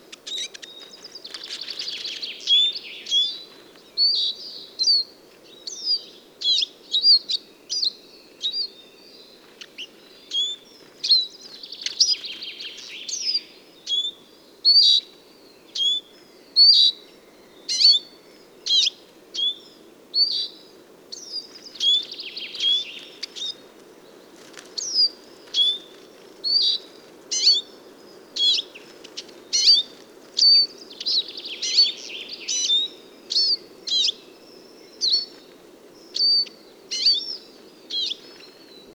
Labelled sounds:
Eurasian Siskin (Spinus spinus)
- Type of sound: call